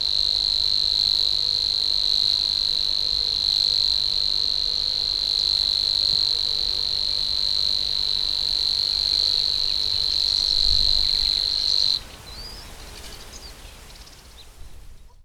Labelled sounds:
Savi's Warbler (Locustella luscinioides)
- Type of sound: song